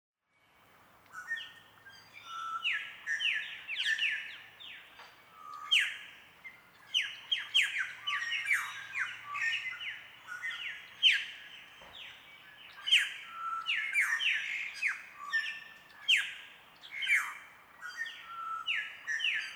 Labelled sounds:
Australasian Figbird (Sphecotheres vieilloti)
- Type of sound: song
- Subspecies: vieilloti
- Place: Rushcutters Bay Park, New Beach Rd (near Darling Point), Woollahra Municipal Council, New South Wales, Australia
- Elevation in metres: 10
- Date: 2020-12-26 06:00